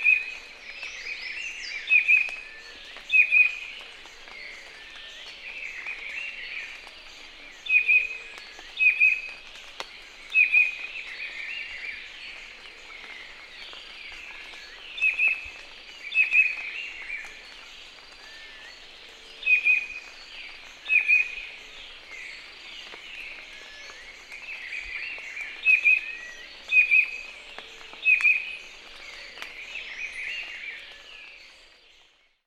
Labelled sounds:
Red-crowned Ant Tanager (Habia rubica)
- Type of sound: song